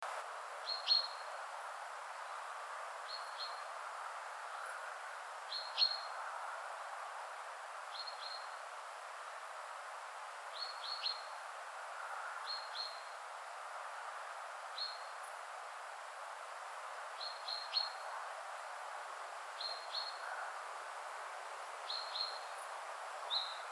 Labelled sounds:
Common Chaffinch (Fringilla coelebs)
- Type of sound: call
- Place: Augsburg, Siebentischwald, east of past Behringer Hof, Germany
- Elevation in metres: 500
- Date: 2017-08-13 20:00
- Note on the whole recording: in mixed forest -- sound was trapped ..habi:'TANE.a-TÜ-REWE' ---- this is a 4 days lasting try to record birds in moult -...i fastened my recorder on a little tree, in a seldom of humans entered place in mixed forest -- ...sorry for the 'not so nice' acustis-noise-polution: this is a waterfall of river Lech -- ( ...and cars and train of some km's away routs)